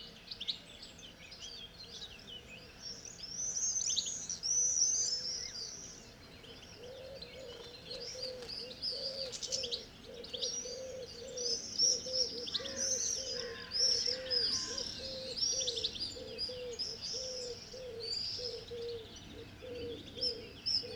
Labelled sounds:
Common Swift (Apus apus)
- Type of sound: flight call